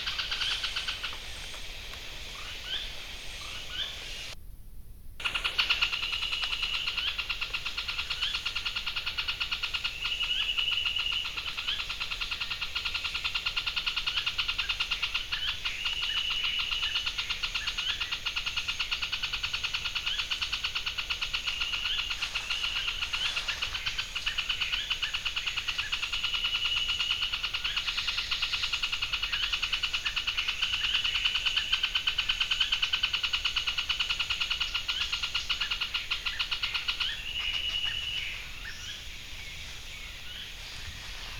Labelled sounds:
Bamboo Foliage-gleaner (Anabazenops dorsalis)
- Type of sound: rattle